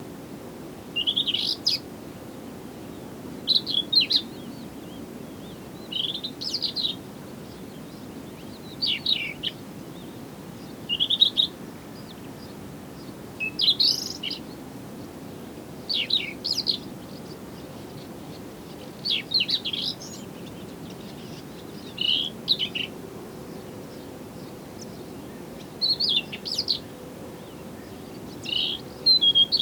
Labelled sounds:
Rufous-tailed Scrub Robin (Cercotrichas galactotes)
- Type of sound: song
- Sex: male
- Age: adult
- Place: Bollullos Par Del Condado, Huelva, Spain
- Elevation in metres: 120
- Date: 2020-07-02 08:00